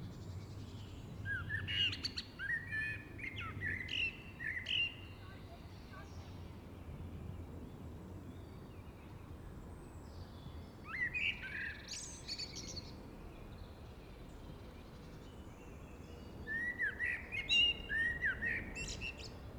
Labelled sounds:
Common Blackbird (Turdus merula)
- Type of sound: song